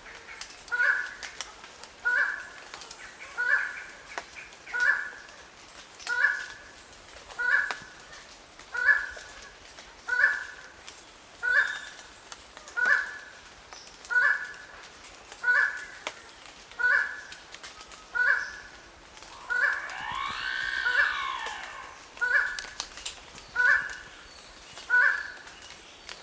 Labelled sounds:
Highland Tinamou (Nothocercus bonapartei)
- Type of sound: song